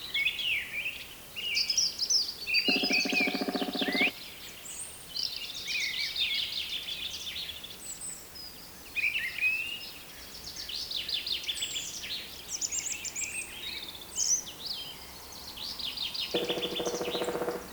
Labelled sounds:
Eurasian Three-toed Woodpecker (Picoides tridactylus)
- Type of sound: drumming
- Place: Grande-Rivière Château, Jura, Bourgogne-Franche-Comté, France
- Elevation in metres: 1100
- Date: 2021-03-31 07:30